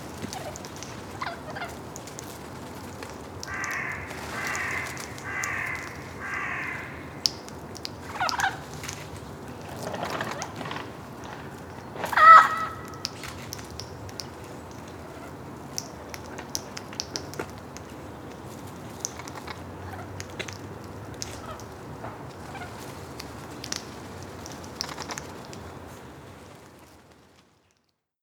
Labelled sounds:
Yellow-headed Amazon (Amazona oratrix)